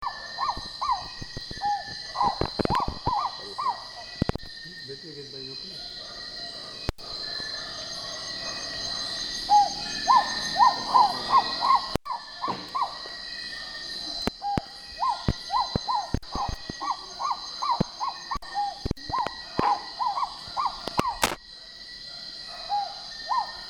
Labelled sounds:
Luzon Hawk-Owl (Ninox philippensis)
- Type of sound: call, duet
- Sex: female, male
- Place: Tanay, Rizal, Calabarzon, Philippines
- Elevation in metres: 480
- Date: 2017-10-28 22:24
- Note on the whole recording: Two birds were perched side by side on a branch, around 30 meters from the ground. The pair gave of the call when a torch light was flashed on them